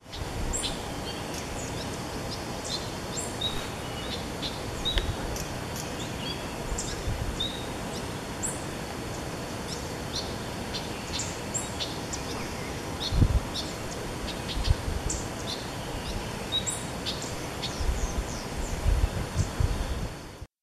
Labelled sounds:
Yellow-collared Chlorophonia (Chlorophonia flavirostris)
- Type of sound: song
- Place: Vereda La Linea, Apia, Risaralda, Colombia
- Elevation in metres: 2200
- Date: 2013-11-14 08:30